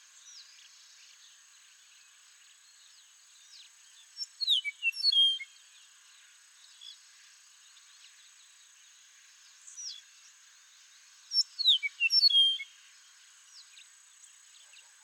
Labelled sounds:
Eastern Meadowlark (Sturnella magna)
- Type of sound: song